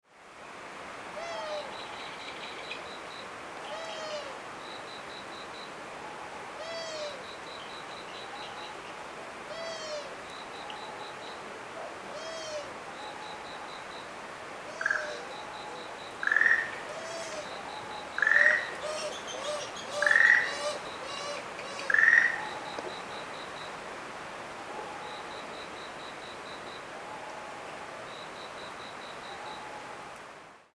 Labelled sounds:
Japanese Scops Owl (Otus semitorques)
- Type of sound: call
- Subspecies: pryeri
- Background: Ryukyu scops owl(Otus elegans), Brown hawk-ow(Ninox scutulata totogo Momiyama)
- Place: Nago, Okinawa, Japan
- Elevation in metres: 10
- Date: 2019-04-17 20:30
- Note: mating behavior?